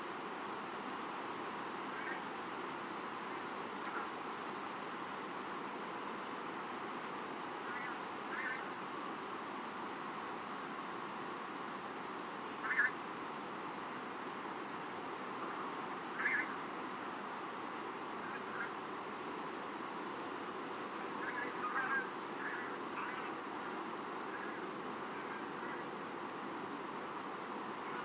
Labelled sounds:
Tundra Bean Goose (Anser serrirostris)
- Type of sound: flight call, nocturnal flight call
- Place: Goeree-Overflakkee (near Ooltgensplaat), Goeree-Overflakkee, Zuid-Holland, Netherlands
- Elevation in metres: 0
- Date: 2021-02-23 23:03